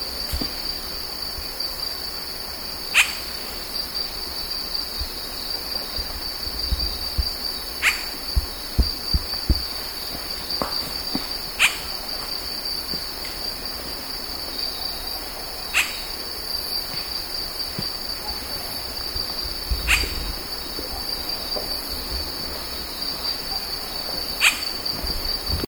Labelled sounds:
Pale-shouldered Cicadabird (Edolisoma dohertyi)